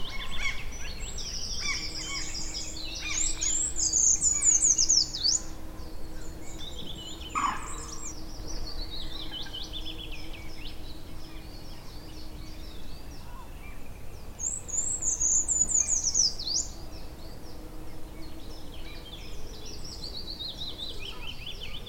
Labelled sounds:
Eurasian Treecreeper (Certhia familiaris)
- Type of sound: song
- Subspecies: britannica
- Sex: male
- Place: Portavo, near Groomsport, Ards and North Down, Northern Ireland, United Kingdom
- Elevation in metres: 40
- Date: 2020-04-14 06:30
- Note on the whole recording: A series of song-bursts from a Treecreeper. These are at 0:03, 0:14, 0:22. 0:39, and 0:50. Also on the recording (in chronological order) are COMMON GULL (in the first couple of seconds), WREN (0:01), MOORHEN (0:07, then again at 0:52), WILLOW WARBLER (0:08, 0:19), CHIFFCHAFF (0:45), ROBIN (0:31) and GREAT SPOTTED WOODPECKER (0:38, 0:44). WOODPIGEON can be heard a couple of times too, such as at 0:33. I find a certain similarity between Treecreeper song and Willow Warbler song - the descending, latter part of Treecreeper, sounds like the opening part of Willow Warbler's downscale 'cascade'. You can compare these directly with TREECREEPER at 0:14 and WILLOW WARBLER at 0:08 and 0:19. Also, you can see the similarity in the sonograms of the two species by (on right hand menu, go to ACTIONS, then DOWNLOAD FULL-LENGTH SONOGRAM) and, if you like, zooming in and looking at the sonogram details